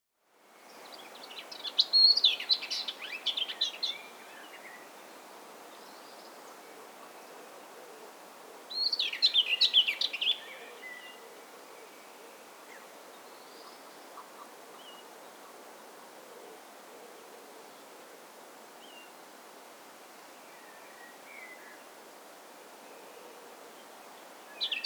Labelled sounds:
Hume's Whitethroat (Curruca althaea)
- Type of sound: song
- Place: Khakestar, Razavi Khorasan Province, Iran
- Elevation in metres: 1600
- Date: 2022-05-02 10:45